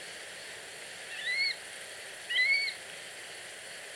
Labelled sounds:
Little Grebe (Tachybaptus ruficollis)
- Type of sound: flight call, nocturnal flight call
- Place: Gengenbach, Ortenaukreis, Baden-Württemberg, Germany
- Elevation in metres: 180
- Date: 2018-06-30 23:21